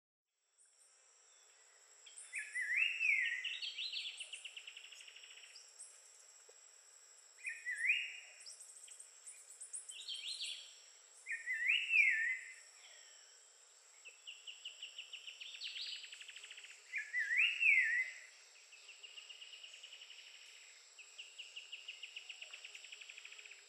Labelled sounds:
Slate-colored Grosbeak (Saltator grossus)
- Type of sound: song
- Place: Montagne de Kaw - Roura, French Guiana
- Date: 2010-06-26 09:02